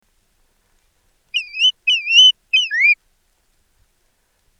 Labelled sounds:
Bristle-thighed Curlew (Numenius tahitiensis)
- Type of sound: call
- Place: Coffee Dome, Kougarok Road, Nome Census Area, Alaska, United States
- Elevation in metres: 170
- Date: 2013-06-04 10:00
- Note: calls from the same bird as in XC139544 upon flushing due to our approach